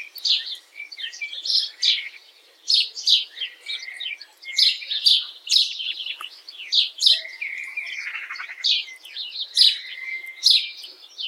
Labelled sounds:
House Sparrow (Passer domesticus)
- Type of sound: call